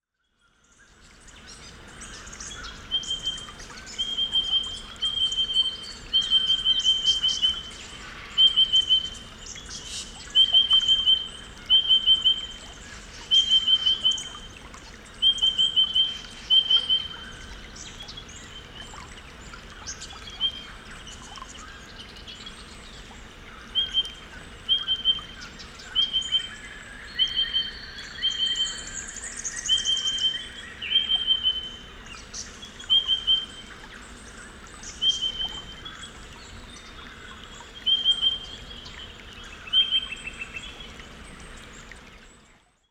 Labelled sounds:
Spotted Pardalote (Pardalotus punctatus)
- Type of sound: song
- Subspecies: punctatus
- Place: Coorongooba campground, Wollemi NP, New South Wales, Australia
- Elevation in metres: 280
- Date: 2019-03-04 09:00